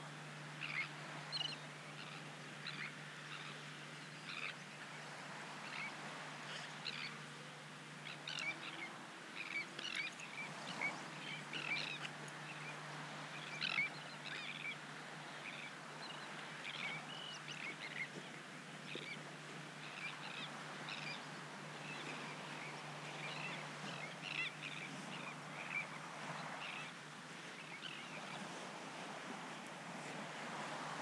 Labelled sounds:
Sandwich Tern (Thalasseus sandvicensis)
- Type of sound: flight call